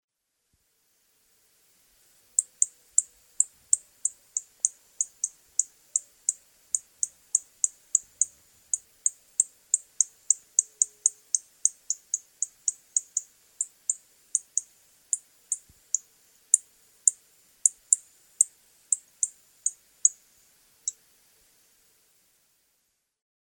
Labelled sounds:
Little Thornbird (Phacellodomus sibilatrix)
- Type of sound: call
- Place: Estancia El Potrero, Gualeguaychu, Entre Rios, Argentina